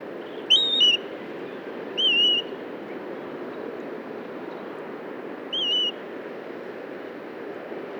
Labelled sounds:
Grey Plover (Pluvialis squatarola)
- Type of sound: flight call
- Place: Boulmer, Northumberland, England, United Kingdom
- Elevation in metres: 0
- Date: 2022-02-08 10:00